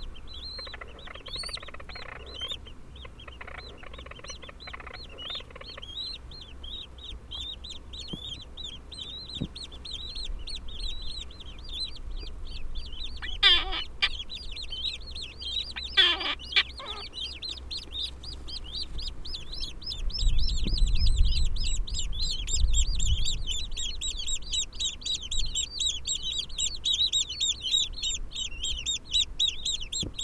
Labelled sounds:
European Storm Petrel (Hydrobates pelagicus)